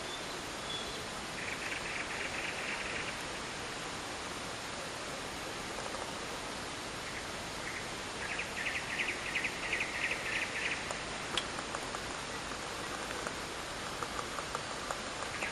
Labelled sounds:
Thrush Nightingale (Luscinia luscinia)
- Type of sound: song